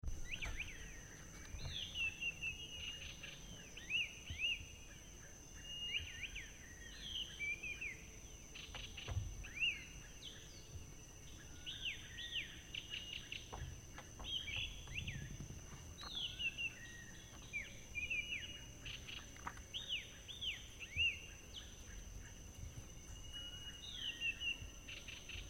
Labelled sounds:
Tessmann's Flycatcher (Muscicapa tessmanni)
- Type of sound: song
- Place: Kakum National Park, Ghana
- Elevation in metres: 200
- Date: 2018-04-20 07:15
- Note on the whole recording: Zoom H4n Pro; two clicks removed, otherwise as recorded. Bird singing from rope hand-rail of canopy walk-way